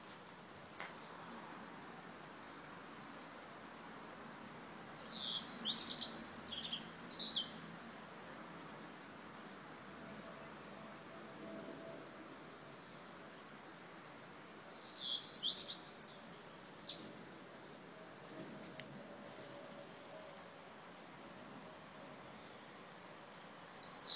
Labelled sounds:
Common Redstart (Phoenicurus phoenicurus)
- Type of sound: aberrant, song
- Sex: male
- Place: Ziefen, Liestal, Basel-Landschaft, Switzerland
- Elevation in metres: 420
- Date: 2014-05-03 14:30